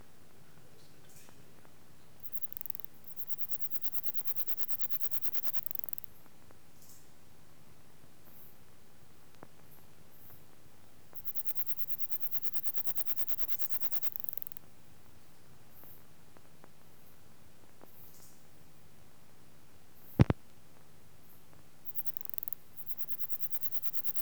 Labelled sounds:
Platycleis affinis
- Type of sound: calling song
- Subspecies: affinis
- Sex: male
- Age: adult
- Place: Cap Romarin bei Port-de-Nouvelle bei Sigean, France
- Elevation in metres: 10
- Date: 1980-09-27
- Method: studio recording
- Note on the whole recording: Filename: plaf8011_250.wav; light: position-detection lamp; tape no.: R80-6